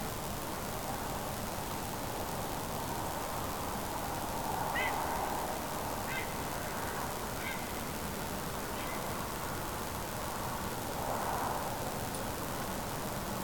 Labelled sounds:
Grey Heron (Ardea cinerea)
- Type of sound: nocturnal flight call
- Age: adult
- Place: Great Britain (near Highbridge), Somerset, England, United Kingdom
- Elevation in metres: 10
- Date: 2022-09-15 03:13